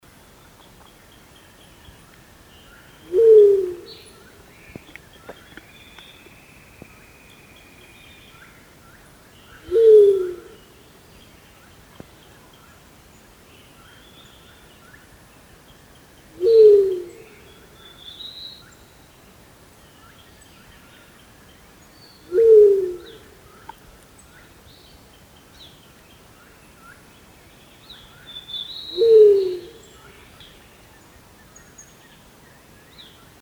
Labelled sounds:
Ochre-bellied Dove (Leptotila ochraceiventris)
- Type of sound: song
- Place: Jorupe NR, Loja, Ecuador
- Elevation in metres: 650
- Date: 2019-01-20 17:00